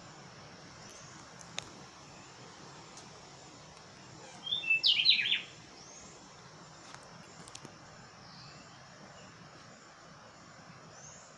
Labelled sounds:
Rufous-breasted Wren (Pheugopedius rutilus)
- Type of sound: song